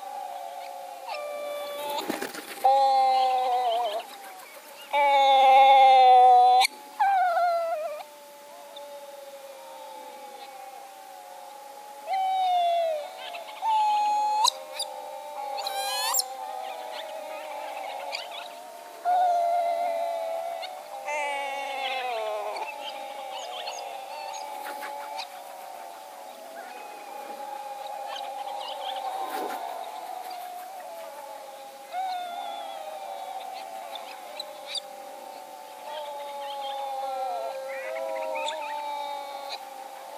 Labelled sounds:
Desertas Petrel (Pterodroma deserta)